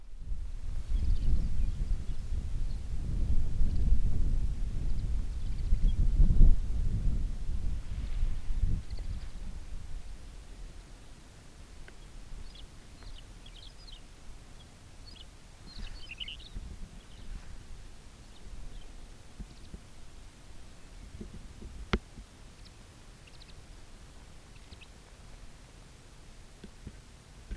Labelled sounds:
Thick-billed Longspur (Rhynchophanes mccownii)
- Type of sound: call, song
- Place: Kevin Rim, Toole County, Montana, United States
- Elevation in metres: 1200
- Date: 2015-04-26 12:59